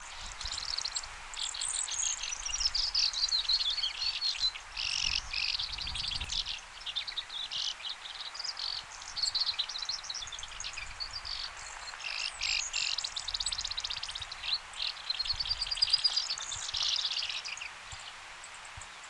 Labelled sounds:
Brewer's Sparrow (Spizella breweri)
- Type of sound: call, song
- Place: Saguaro National Park, AZ, United States
- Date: 2007-02-19 08:20
- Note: ID certainty 100%. (Archiv. tape 500 side A track 426 seq. A)